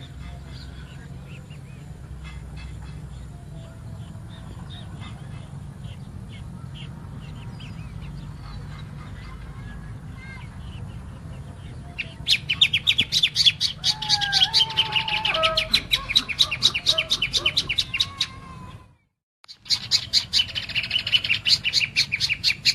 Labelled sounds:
Band-tailed Hornero (Furnarius figulus)
- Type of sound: song/dueto